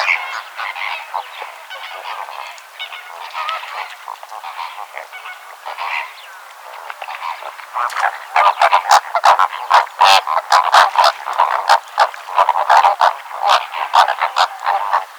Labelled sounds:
Greater Flamingo (Phoenicopterus roseus)